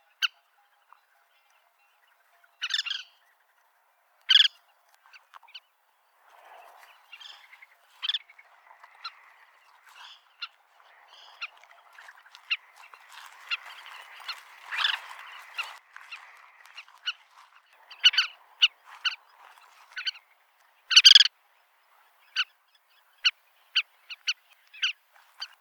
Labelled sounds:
Collared Pratincole (Glareola pratincola)